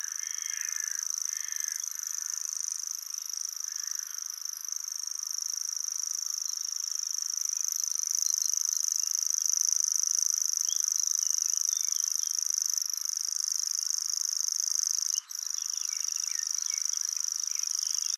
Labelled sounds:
Common Grasshopper Warbler (Locustella naevia)
- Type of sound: song
- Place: Oder-Spree (near Spreenhagen), Brandenburg, Germany
- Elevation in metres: 40
- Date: 2020-05-11 05:26